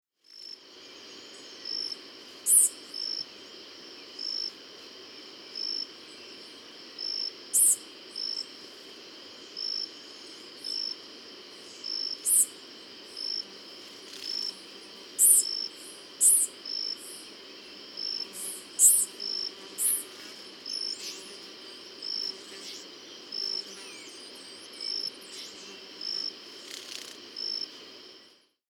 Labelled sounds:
Silver-throated Tanager (Tangara icterocephala)
- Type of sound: call
- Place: area around Kiri lodge near Tapantí NP, Cartago, Costa Rica
- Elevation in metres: 1200
- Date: 2010-03-15 17:00